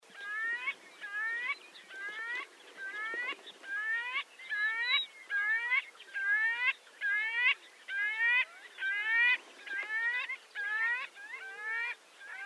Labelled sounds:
Marbled Godwit (Limosa fedoa)
- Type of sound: display flight
- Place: Grasslands National Park of Canada (near Val Marie), Division No. 4, Saskatchewan, Canada
- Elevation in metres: 800
- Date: 2014-06-07 07:20